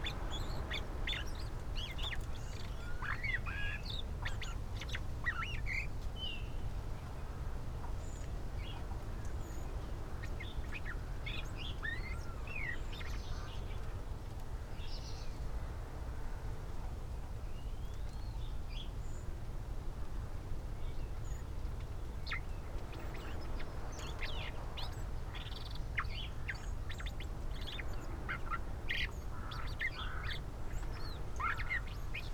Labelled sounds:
Common Blackbird (Turdus merula)
- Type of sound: subsong